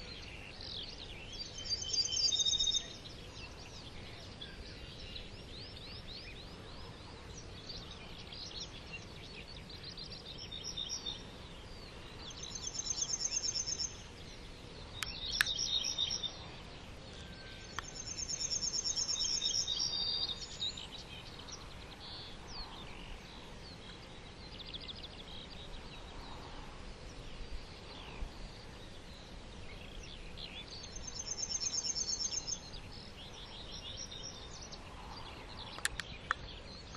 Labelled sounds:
Ortolan Bunting (Emberiza hortulana)
- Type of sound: song